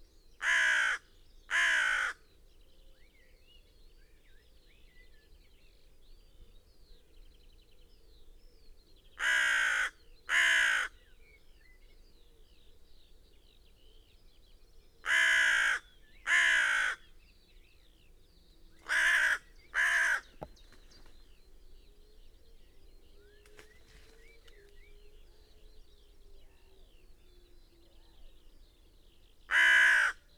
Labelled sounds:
Carrion Crow (Corvus corone)